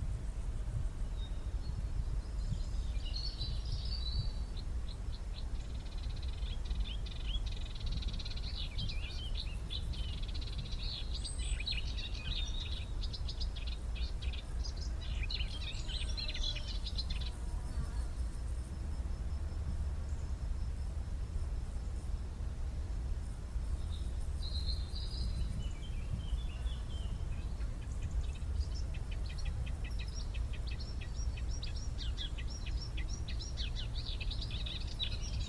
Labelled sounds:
Melodious Warbler (Hippolais polyglotta)
- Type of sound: Various songs types